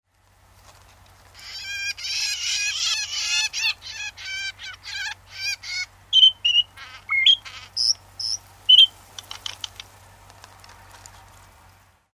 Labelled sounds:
Great Grey Shrike (Lanius excubitor)
- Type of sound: alarm call, beak claping, flight call
- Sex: female, male
- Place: Gmina Leoncin (near Leoncin), nowodworski, mazowieckie, Poland
- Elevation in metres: 70
- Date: 2016-04-18 12:00